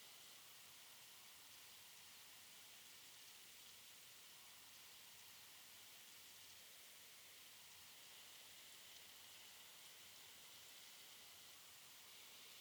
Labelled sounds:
Virginia's Warbler (Leiothlypis virginiae)
- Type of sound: song